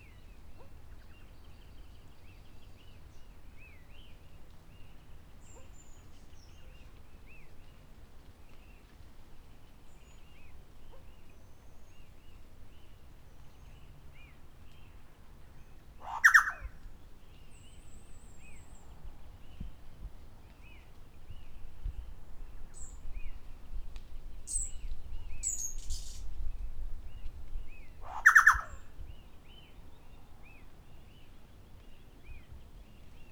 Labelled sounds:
Chucao Tapaculo (Scelorchilus rubecula)